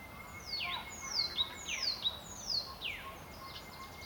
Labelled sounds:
Golden-breasted Bunting (Emberiza flaviventris)
- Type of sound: song
- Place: Miotoni Road, Nairobi, Nairobi County, Kenya
- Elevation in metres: 1900
- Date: 2018-04-08 10:30